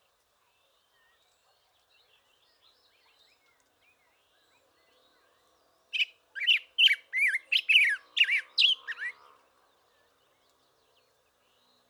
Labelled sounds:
Black-headed Grosbeak (Pheucticus melanocephalus)
- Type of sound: song